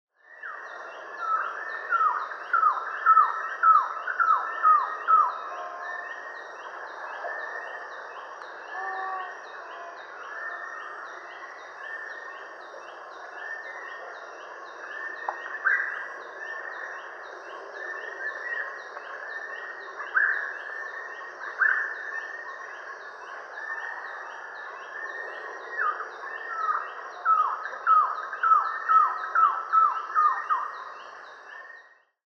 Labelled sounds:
Red-naped Trogon (Harpactes kasumba)
- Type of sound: song
- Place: Rainforest Discovery Center, Sepilok, Sabah, Borneo, Malaysia
- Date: 2017-02-10 06:00